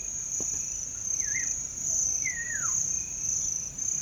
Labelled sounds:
Pearl-spotted Owlet (Glaucidium perlatum)
- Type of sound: call
- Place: Ndutu Kati Kati Camp, Tanzania
- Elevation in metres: 1600
- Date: 2017-02-12 21:20